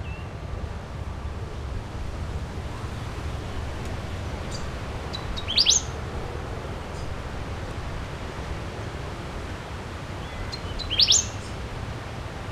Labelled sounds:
Cabanis's Wren (Cantorchilus modestus)
- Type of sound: call